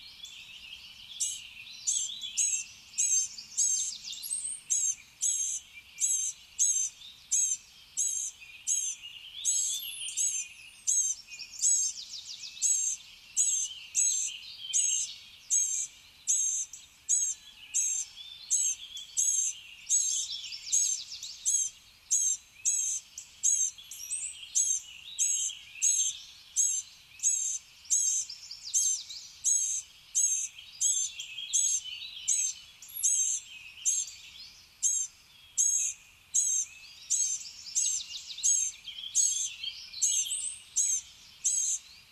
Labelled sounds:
Blue-grey Gnatcatcher (Polioptila caerulea)
- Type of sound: song